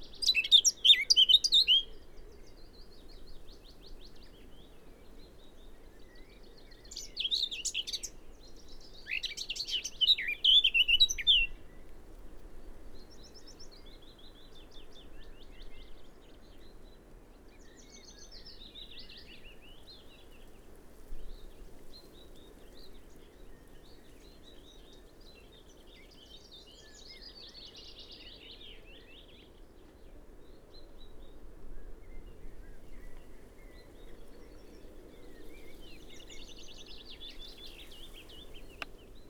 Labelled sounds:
Eurasian Blackcap (Sylvia atricapilla)
- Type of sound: song